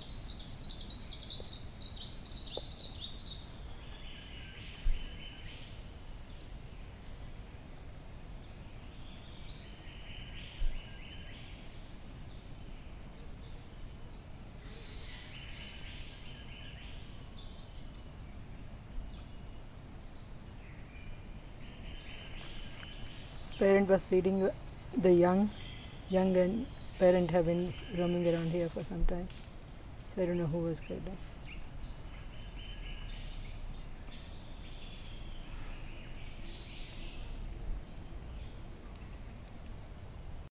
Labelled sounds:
Large-billed Scrubwren (Sericornis magnirostra)
- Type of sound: song